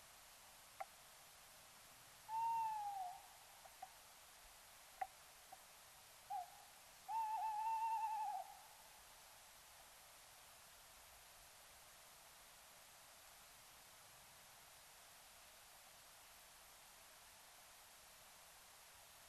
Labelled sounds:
Tawny Owl (Strix aluco)
- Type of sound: song